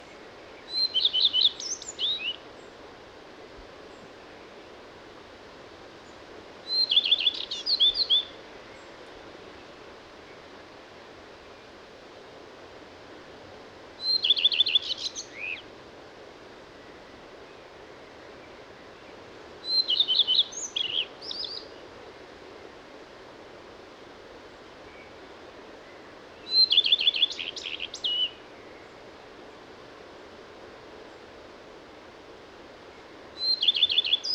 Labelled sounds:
Common Redstart (Phoenicurus phoenicurus)
- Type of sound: song
- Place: Borgholm Municipality, Kalmar län, Sweden
- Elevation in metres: 2
- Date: 2017-06-01 01:00